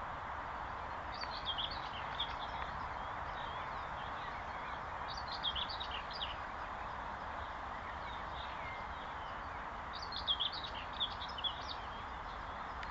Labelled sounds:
Common Whitethroat (Curruca communis)
- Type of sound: song